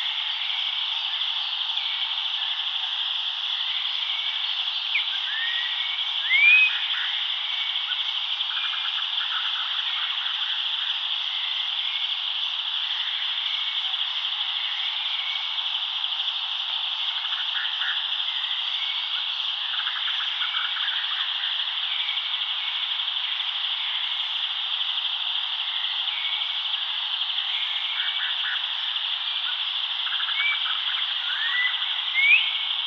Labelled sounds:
Tanzanian Illadopsis (Illadopsis distans)